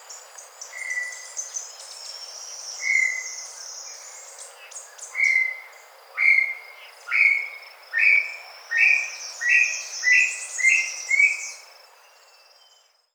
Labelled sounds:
Brown Tinamou (Crypturellus obsoletus)
- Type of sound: song
- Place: Jepelacio (near Pacaypite), Moyobamba, San Martín, Peru
- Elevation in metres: 1300
- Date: 2023-11-15 07:30